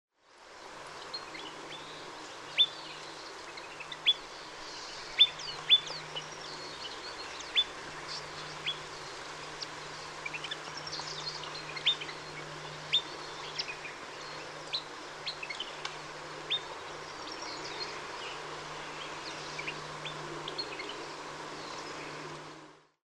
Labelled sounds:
Arabian Golden-winged Grosbeak (Rhynchostruthus percivali)
- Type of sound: call
- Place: Ayn Hamran, Dhofar Governorate, Oman
- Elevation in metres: 110
- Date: 2023-01-25 10:00